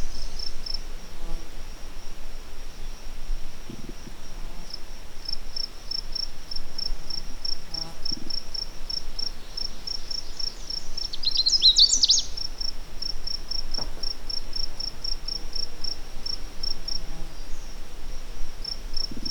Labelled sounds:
Canada Warbler (Cardellina canadensis)
- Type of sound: song